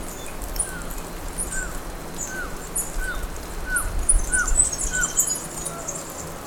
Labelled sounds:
Masked Trogon (Trogon personatus)
- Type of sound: song
- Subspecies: personatus
- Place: Gachalá, Cundinamarca, Colombia
- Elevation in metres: 2100
- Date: 2018-05-05 09:13